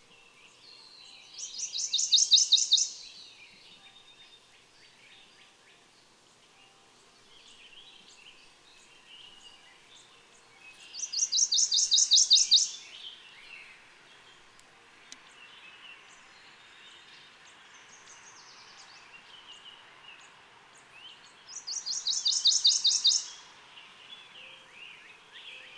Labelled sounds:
Prothonotary Warbler (Protonotaria citrea)